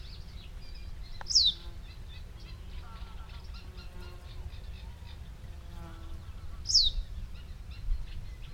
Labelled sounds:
White Wagtail (Motacilla alba)
- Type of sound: call
- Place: Landkreis Vorpommern-Greifswald (near Bugewitz), Mecklenburg-Vorpommern, Germany
- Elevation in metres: 0
- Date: 2020-07-12 06:30